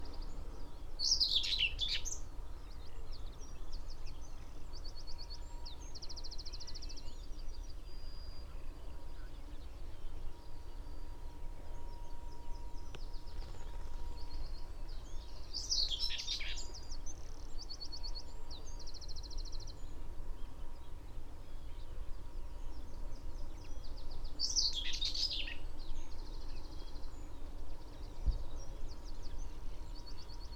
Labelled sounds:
Common Whitethroat (Curruca communis)
- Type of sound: song
- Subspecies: communis
- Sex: male
- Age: adult
- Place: Ryedale District, (near Helperthorpe), North Yorkshire, England, United Kingdom
- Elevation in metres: 80
- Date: 2020-07-14 07:22